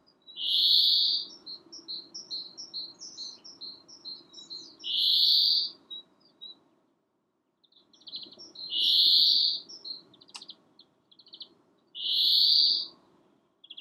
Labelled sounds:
European Greenfinch (Chloris chloris)
- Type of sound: song